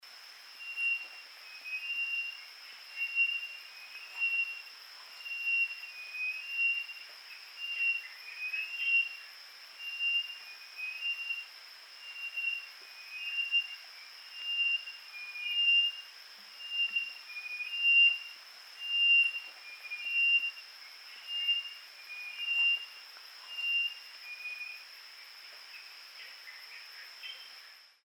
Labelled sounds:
Black-faced Rufous Warbler (Bathmocercus rufus)
- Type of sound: song
- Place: Buhoma, Bwindi Impenetrable Forest, Uganda
- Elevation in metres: 1500
- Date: 2015-03-01 10:05
- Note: Beginning of song missing. Habitat: primary evergreen forest